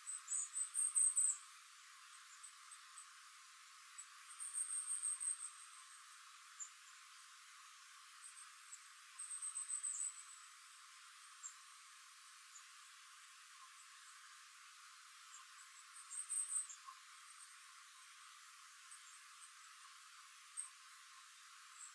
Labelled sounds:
Long-tailed Tit (Aegithalos caudatus)
- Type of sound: call